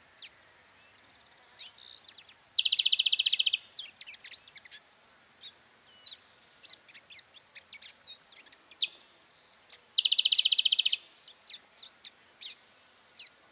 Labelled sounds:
Rufous-winged Sparrow (Peucaea carpalis)
- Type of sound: song